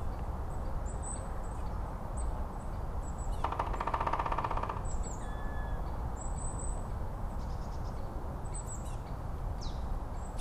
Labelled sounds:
Black Woodpecker (Dryocopus martius)
- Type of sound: drumming